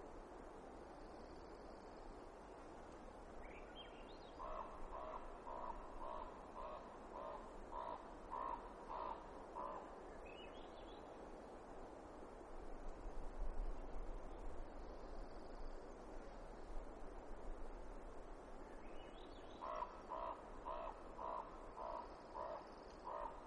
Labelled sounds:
Northern Raven (Corvus corax)
- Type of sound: call